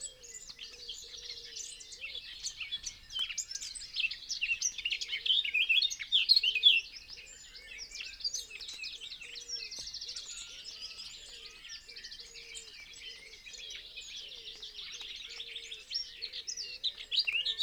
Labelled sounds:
Eurasian Blackcap (Sylvia atricapilla)
- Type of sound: song